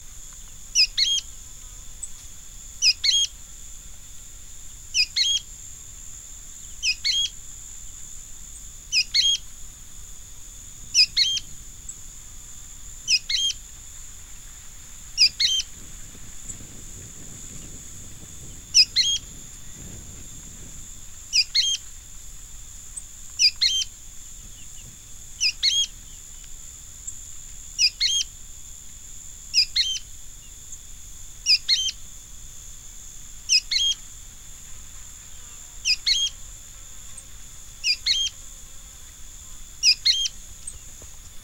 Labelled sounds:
Sooty-fronted Spinetail (Synallaxis frontalis)
- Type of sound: song
- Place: Serra da Canastra, Minas Gerais, Brazil
- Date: 2004-08-03 11:30
- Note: ID certainty 100%. (Archiv. tape 330 side A track 8 seq. C)